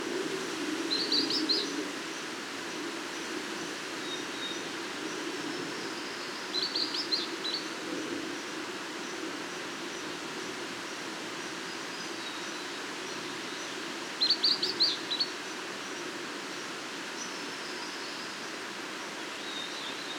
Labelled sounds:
Collared Bush Robin (Tarsiger johnstoniae)
- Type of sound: song
- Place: Guanwu, Taiwan
- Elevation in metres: 2300
- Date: 2020-06-11 06:00